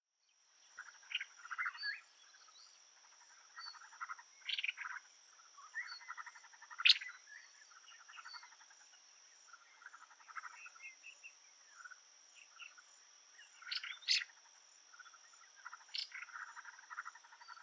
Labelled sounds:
White-browed Laughingthrush (Pterorhinus sannio)
- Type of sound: call
- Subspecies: comis
- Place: Muang Nan Highlands (Buffalo farm area), Luang Prabang, Laos
- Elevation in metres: 1700
- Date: 2022-05-01 09:30
- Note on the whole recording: Varous calls by a small group